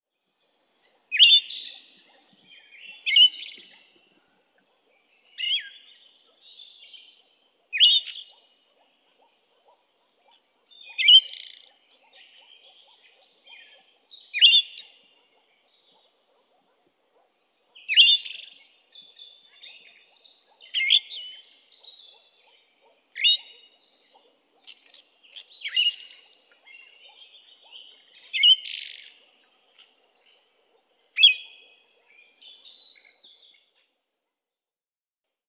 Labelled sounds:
Siberian Thrush (Geokichla sibirica)
- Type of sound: song
- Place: Mirnoye, Turukhansky District, Krasnoyarsk Krai, Russian Federation
- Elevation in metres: 20
- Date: 2017-06-02 22:00